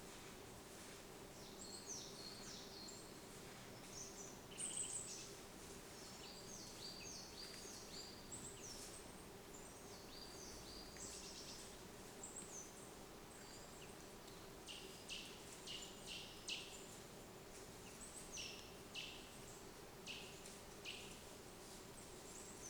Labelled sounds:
Eurasian Treecreeper (Certhia familiaris)
- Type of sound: call